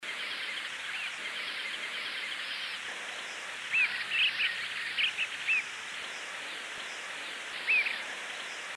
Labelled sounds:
Lesser Wagtail-Tyrant (Stigmatura napensis)
- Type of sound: call, subsong
- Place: Santa Maria da Boa Vista, Pernambuco, Brazil
- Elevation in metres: 370
- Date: 1998-02-04 6:21
- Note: DCB 214-1c